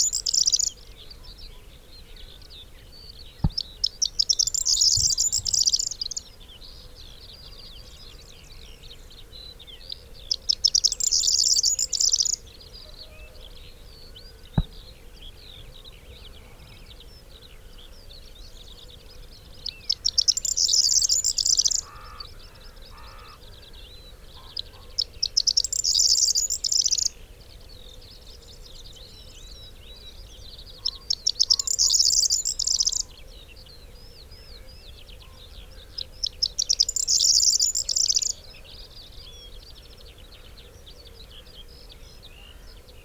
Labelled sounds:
Corn Bunting (Emberiza calandra)
- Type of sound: song